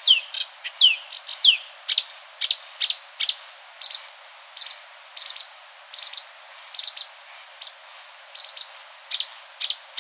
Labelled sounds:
Marsh Warbler (Acrocephalus palustris)